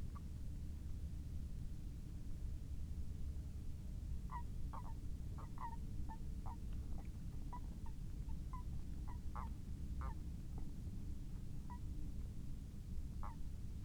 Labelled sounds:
Common Toad (Bufo bufo)
- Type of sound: advertisement call